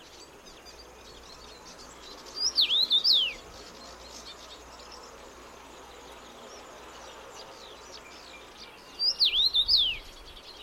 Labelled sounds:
Common Rosefinch (Carpodacus erythrinus)
- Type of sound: song